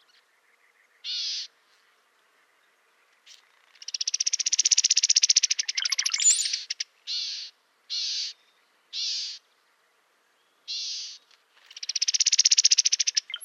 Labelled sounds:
Black-tailed Gnatcatcher (Polioptila melanura)
- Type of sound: scold